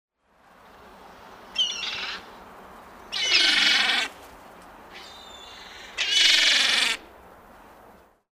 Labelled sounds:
California Gull (Larus californicus)
- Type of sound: flight call
- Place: J Street Marina, Chula Vista, San Diego Co, California, United States
- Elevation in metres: 0
- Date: 2017-02-07 11:54
- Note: 1st winter bird